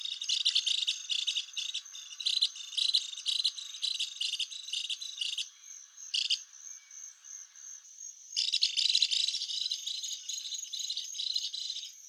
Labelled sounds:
Rufous-sided Pygmy Tyrant (Euscarthmus rufomarginatus)
- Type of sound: call
- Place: Pampa de San Lorenzo, Riberalta, Beni, Bolivia
- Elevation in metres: 160
- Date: 2023-10-19 06:06